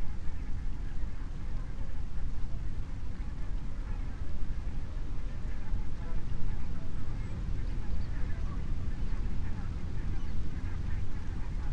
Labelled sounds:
Barnacle Goose (Branta leucopsis)